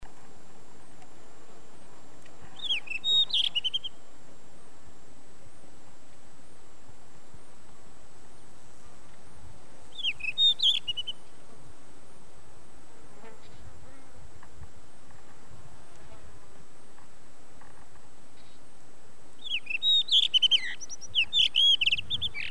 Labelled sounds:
Blue Rock Thrush (Monticola solitarius)
- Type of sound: song
- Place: Melagavi, Corinthia, Peloponnisos, Peloponnisos Dytiki Ellada ke Ionio, Greece
- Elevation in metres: 20
- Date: 2012-04-29 10:00